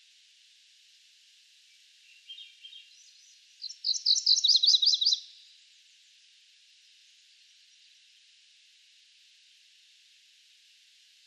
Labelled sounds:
MacGillivray's Warbler (Geothlypis tolmiei)
- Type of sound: song